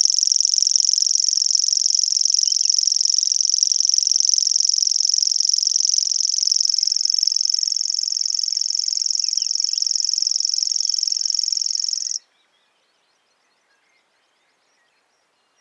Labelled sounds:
Common Grasshopper Warbler (Locustella naevia)
- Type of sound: song